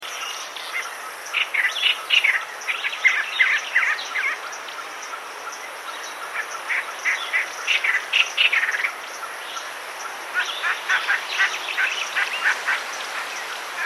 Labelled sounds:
Terrestrial Brownbul (Phyllastrephus terrestris)
- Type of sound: call
- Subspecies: intermedius
- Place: False Bay Park, South Africa
- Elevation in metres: 20
- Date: 2010-01-05 9:24